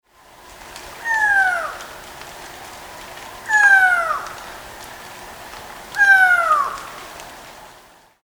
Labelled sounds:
Collared Forest Falcon (Micrastur semitorquatus)
- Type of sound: call
- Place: Cabo Corrientes, Jalisco, Mexico
- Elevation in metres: 600
- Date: 2019-12-22 05:00